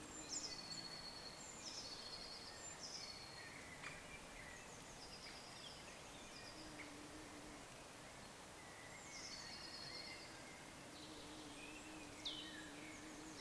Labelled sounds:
Wood Warbler (Phylloscopus sibilatrix)
- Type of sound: song